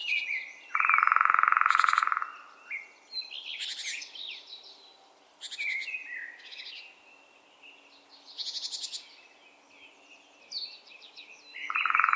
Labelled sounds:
Lesser Spotted Woodpecker (Dryobates minor)
- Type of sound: drumming